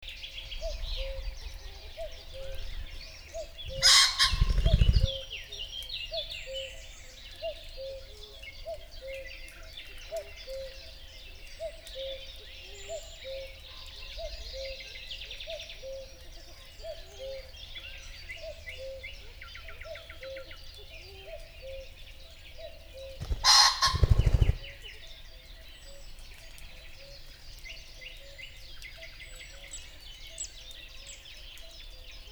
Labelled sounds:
Common Pheasant (Phasianus colchicus)
- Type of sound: song
- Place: Mézières-en-Brenne, Indre, Centre, France
- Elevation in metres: 90
- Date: 2005-05-06 10:30